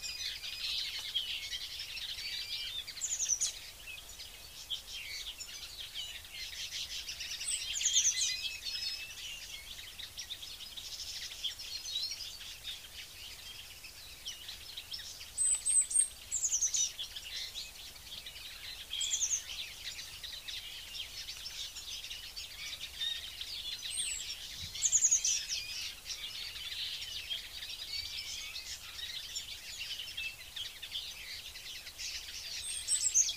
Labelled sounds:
Common Linnet (Linaria cannabina)